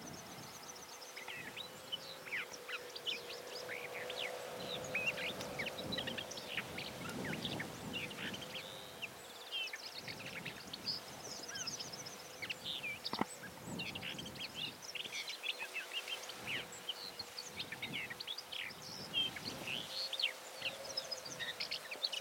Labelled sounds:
Common Whitethroat (Curruca communis)
- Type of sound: song